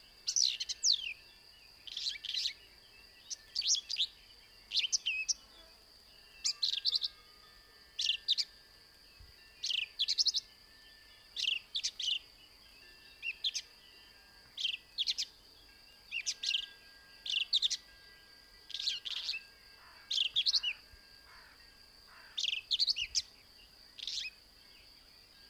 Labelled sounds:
Whinchat (Saxicola rubetra)
- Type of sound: song